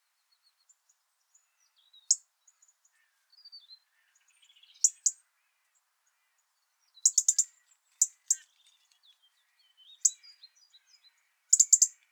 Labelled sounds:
European Robin (Erithacus rubecula)
- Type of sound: call
- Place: Bernissart, Hainaut, Wallonie, Belgium
- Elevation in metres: 20
- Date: 2017-11-03 09:00